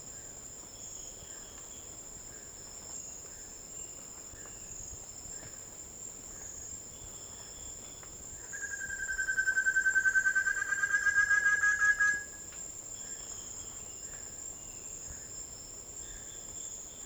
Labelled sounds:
Black-headed Antthrush (Formicarius nigricapillus)
- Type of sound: song